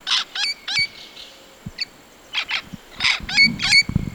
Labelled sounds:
Orange-winged Amazon (Amazona amazonica)
- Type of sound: flight call
- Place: Finca La Envidia, Vereda Puna Puna, Tame, Arauca, Colombia
- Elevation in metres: 305
- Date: 2015-04-02 11:25